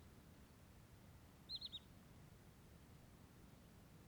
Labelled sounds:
Wood Sandpiper (Tringa glareola)
- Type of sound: call, flight call
- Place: Gmina Rydzyna (near Dąbcze), leszczyński, wielkopolskie, Poland
- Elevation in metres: 90
- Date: 2019-08-19 06:48